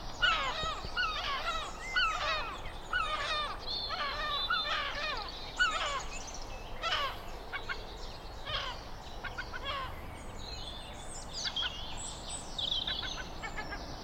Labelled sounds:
Lesser Black-backed Gull (Larus fuscus)
- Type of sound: call
- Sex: female, male
- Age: adult
- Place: Palmarsh (near Hythe), Kent, England, United Kingdom
- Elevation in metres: 0
- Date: 2023-04-28 08:00